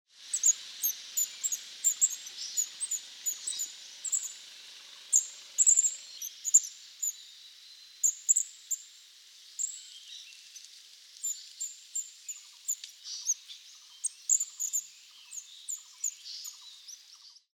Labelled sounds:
Speckled Piculet (Picumnus innominatus)
- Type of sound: call
- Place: Mohan area, Corbett NP buffer zone, Uttarakhand, India
- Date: 2019-04-09 10:00